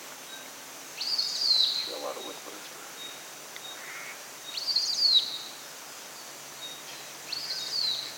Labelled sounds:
Sunda Cuckooshrike (Coracina larvata)
- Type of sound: flight call
- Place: Mt Kinabalu National Park, c1350m on main road up to power station, Sabah, Malaysia
- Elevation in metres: 1600
- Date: 1982-11-06 07:30
- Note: Two birds in flight and calling from treetops, along Power Station Road